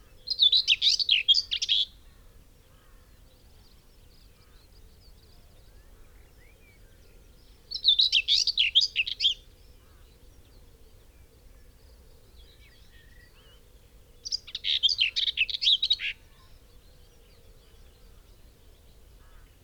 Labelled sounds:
Common Whitethroat (Curruca communis)
- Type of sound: song